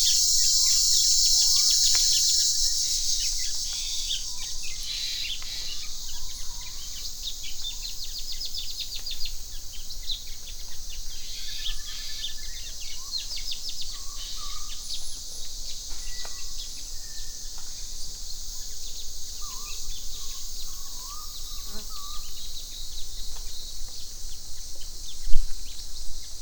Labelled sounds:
Dot-winged Antwren (Microrhopias quixensis)
- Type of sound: call